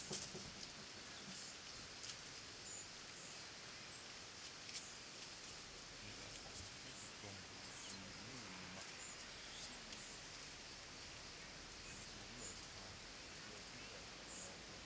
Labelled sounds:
Mediterranean Flycatcher (Muscicapa tyrrhenica)
- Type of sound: call